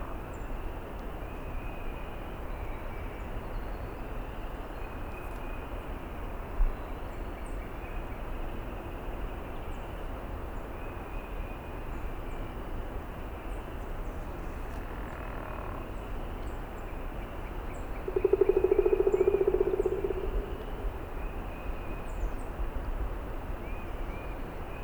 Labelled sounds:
Pickerel Frog (Lithobates palustris)
- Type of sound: advertisement call